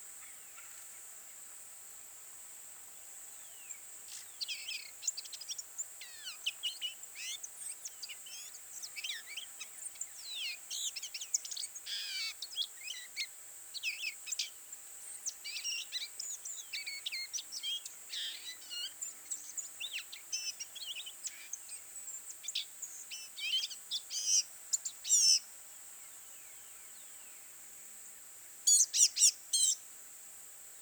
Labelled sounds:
Blue-grey Gnatcatcher (Polioptila caerulea)